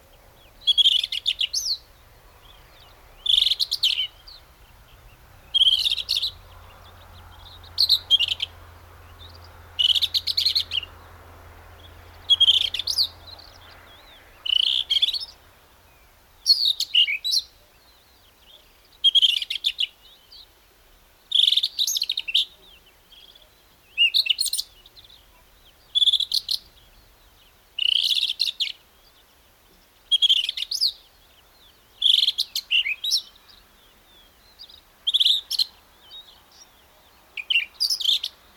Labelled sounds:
Rufous-tailed Scrub Robin (Cercotrichas galactotes)
- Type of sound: song